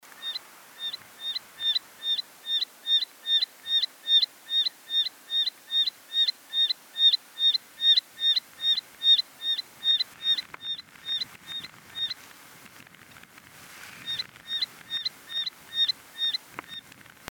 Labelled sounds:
Karoo Eremomela (Eremomela gregalis)
- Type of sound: call
- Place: c35km from R355 on rd into Tankwa Karoo NP, Breede River DC, Cape Winelands, Western Cape, South Africa
- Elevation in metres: 400
- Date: 2019-10-23 07:56